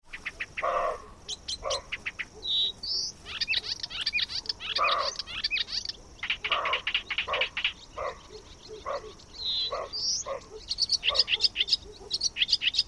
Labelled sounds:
Blyth's Reed Warbler (Acrocephalus dumetorum)
- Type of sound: song
- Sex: male
- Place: Działdowo (near Kurki), działdowski, warmińsko-mazurskie, Poland
- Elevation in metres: 140
- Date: 2018-06-22 00:30
- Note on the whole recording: The same individual XC419412, XC419063, XC419064